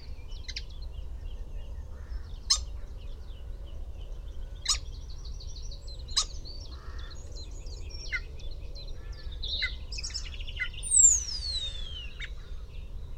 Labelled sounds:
Common Starling (Sturnus vulgaris)
- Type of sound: song